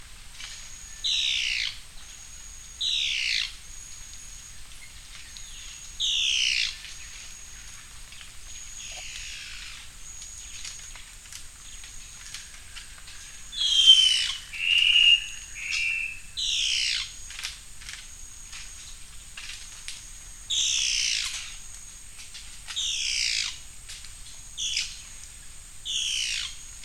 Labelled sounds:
Black-spotted Bare-eye (Phlegopsis nigromaculata)
- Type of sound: call
- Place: Rio Cristalino Jungle Lodge, Mato Grosso, Brazil
- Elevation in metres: 200
- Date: 2005-07-24 16:15
- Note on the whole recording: ID certainty 100%. (Archiv. tape 374 side B track 22 seq. A)